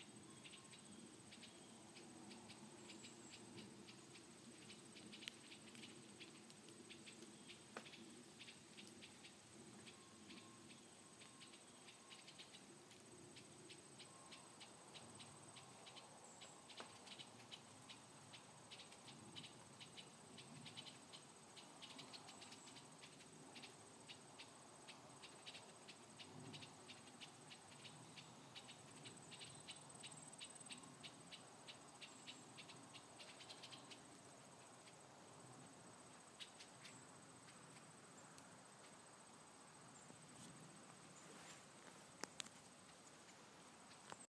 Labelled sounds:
Eastern Bluebird (Sialia sialis)
- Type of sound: call